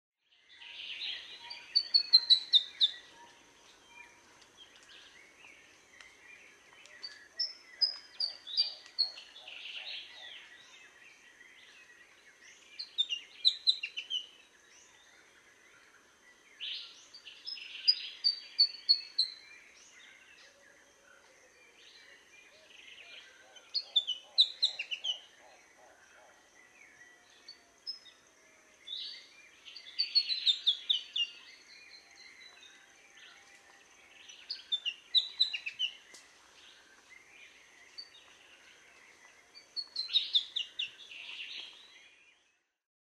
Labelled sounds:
Olive Sunbird (Cyanomitra olivacea)
- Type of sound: song
- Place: St Lucia area, Kwazulu-Natal, South Africa
- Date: 2014-11-01 17:00